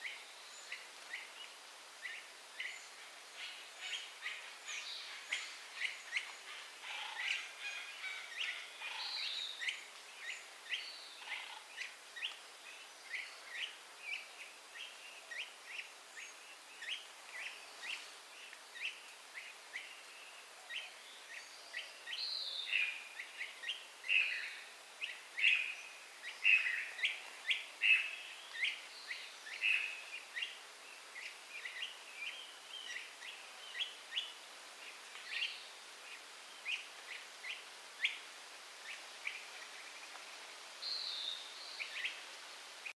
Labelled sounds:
Brown-crested Flycatcher (Myiarchus tyrannulus)
- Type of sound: call